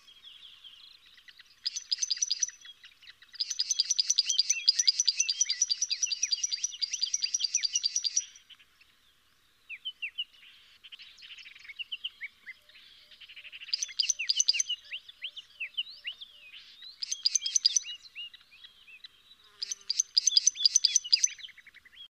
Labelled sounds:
Black-chested Prinia (Prinia flavicans)
- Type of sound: song